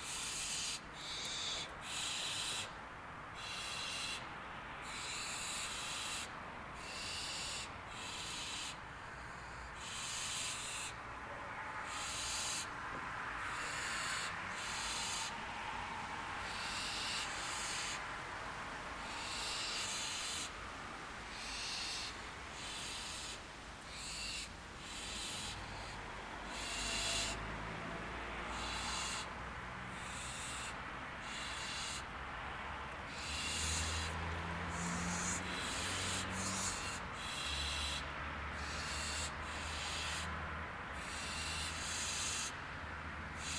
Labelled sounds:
Western Barn Owl (Tyto alba)